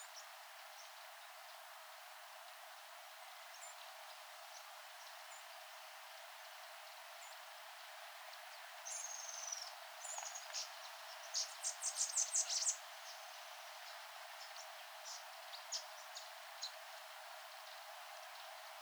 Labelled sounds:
Bananaquit (Coereba flaveola)
- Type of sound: song